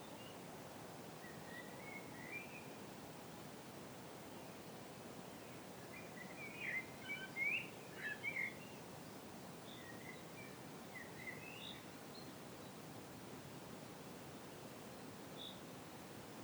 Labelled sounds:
Common Blackbird (Turdus merula)
- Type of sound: song